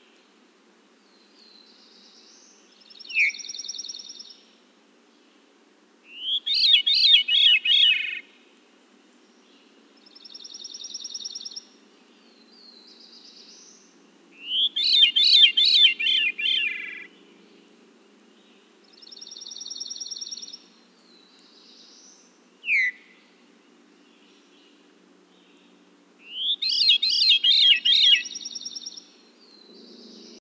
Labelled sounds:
Veery (Catharus fuscescens)
- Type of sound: song